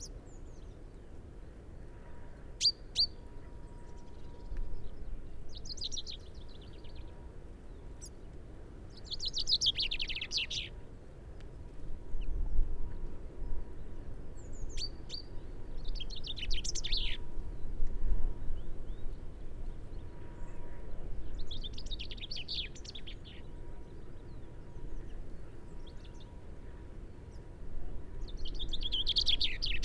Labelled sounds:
Common Chaffinch (Fringilla coelebs)
- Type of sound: call, song
- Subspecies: coelebs
- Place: Ryedale District (near Helperthorpe), North Yorkshire, England, United Kingdom
- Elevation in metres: 80
- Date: 2020-02-25 07:56